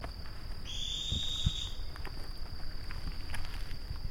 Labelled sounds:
Scale-crested Pygmy Tyrant (Lophotriccus pileatus)
- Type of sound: call
- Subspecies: pileatus
- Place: Reserva Forestal El Zarza, Provincia de Zamora Chinchipe, Ecuador
- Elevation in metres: 1600
- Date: 2020-01-29 07:51